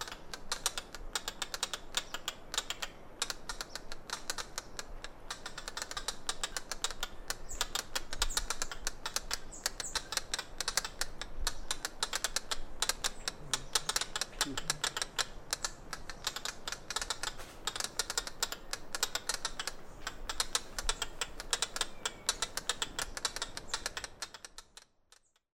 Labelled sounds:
Toucan Barbet (Semnornis ramphastinus)
- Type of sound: call